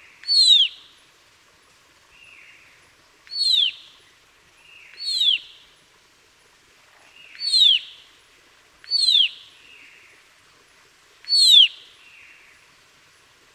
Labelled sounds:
Turquoise Jay (Cyanolyca turcosa)
- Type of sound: call